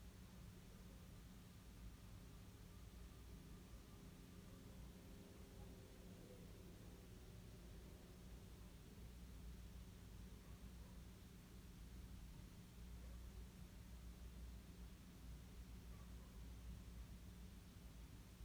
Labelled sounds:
Ferruginous Pygmy Owl (Glaucidium brasilianum)